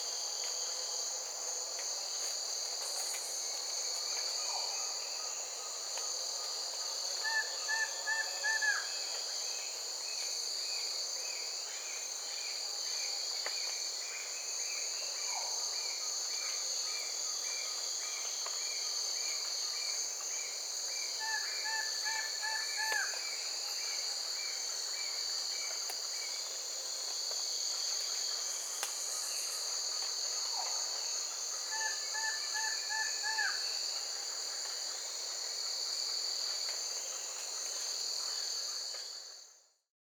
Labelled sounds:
Plain-winged Antshrike (Thamnophilus schistaceus)
- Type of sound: song